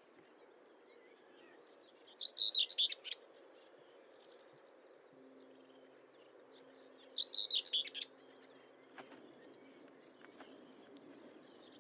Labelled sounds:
Common Whitethroat (Curruca communis)